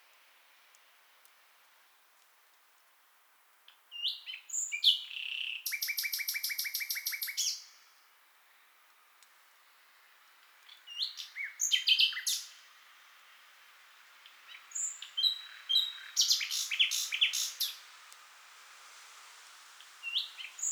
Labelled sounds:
Common Nightingale (Luscinia megarhynchos)
- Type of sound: song